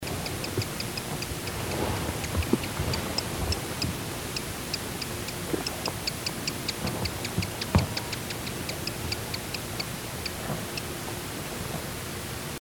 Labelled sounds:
Streak-fronted Thornbird (Phacellodomus striaticeps)
- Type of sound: call, ticking call
- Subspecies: striaticeps
- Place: Argentina Jujuy: Lagunilla de Pozuelos, Argentina
- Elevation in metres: 3765
- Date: 2009-03-20